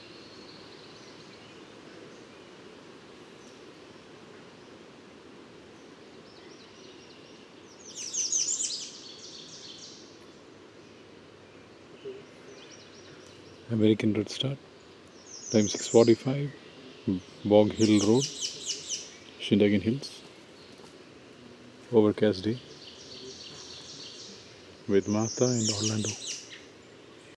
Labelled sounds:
American Redstart (Setophaga ruticilla)